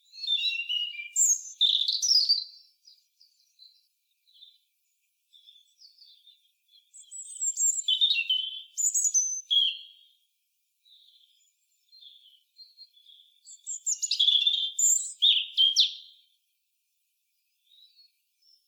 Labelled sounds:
European Robin (Erithacus rubecula)
- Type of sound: song